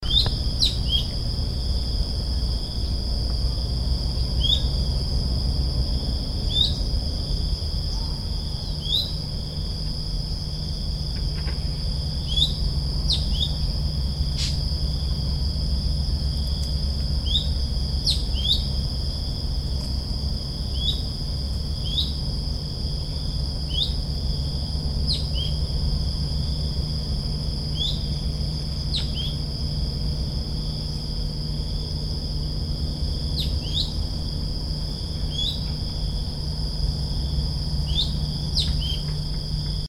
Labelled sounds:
Ashy Drongo (Dicrurus leucophaeus)
- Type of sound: call
- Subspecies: leucogenis
- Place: Hanoi, Hai Bà Trưng, Hà Nội, Vietnam
- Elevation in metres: 10
- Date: 2016-09-17 10:30
- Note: Passage migrant bird, race leucogenis